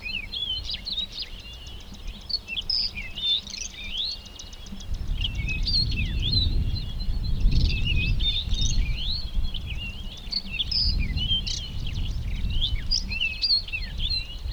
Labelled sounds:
Melodious Lark (Mirafra cheniana)